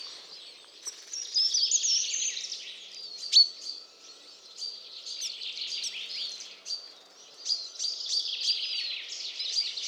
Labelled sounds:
Common Chaffinch (Fringilla coelebs)
- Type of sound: call, nuptial call
- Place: Saint-Léger-en-Yvelines, Yvelines, Île-de-France, France
- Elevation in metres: 130
- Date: 2021-03-07 08:00